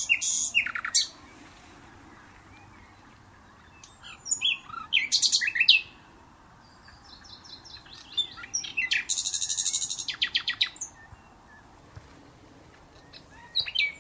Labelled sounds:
Common Nightingale (Luscinia megarhynchos)
- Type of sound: song